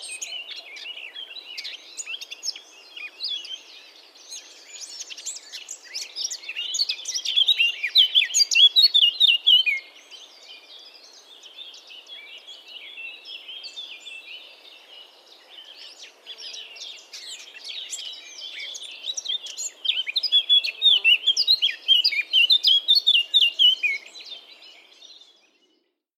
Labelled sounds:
Eurasian Blackcap (Sylvia atricapilla)
- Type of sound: song